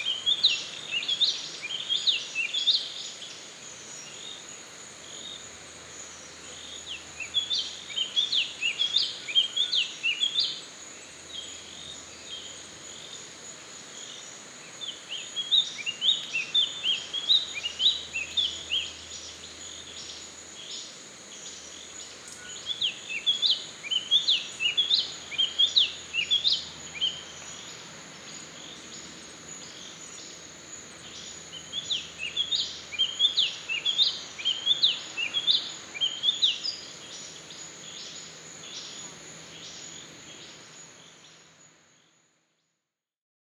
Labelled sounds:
Fairy Gerygone (Gerygone palpebrosa)
- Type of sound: song